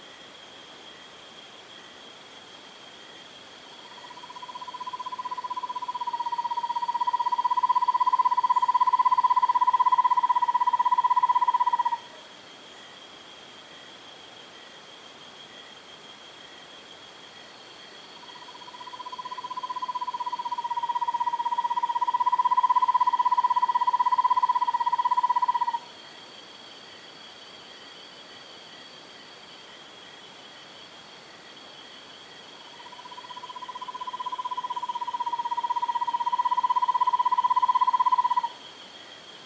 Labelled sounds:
Buff-fronted Owl (Aegolius harrisii)
- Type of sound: song